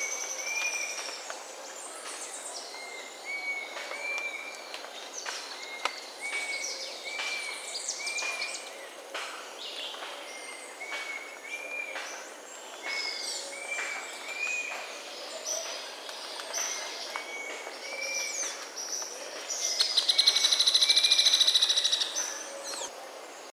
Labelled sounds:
Blood-colored Woodpecker (Veniliornis sanguineus)